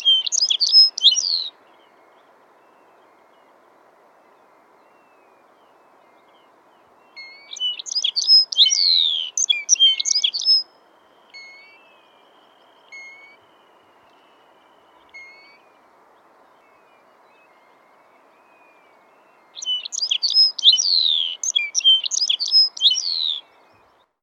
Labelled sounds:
Lapland Longspur (Calcarius lapponicus)
- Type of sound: song